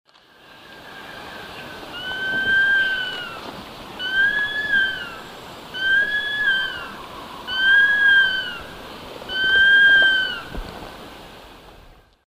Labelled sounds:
Long-billed Woodcreeper (Nasica longirostris)
- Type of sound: song
- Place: Orellana: Zancudococha (Laguna Iripari), Ecuador
- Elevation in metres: 200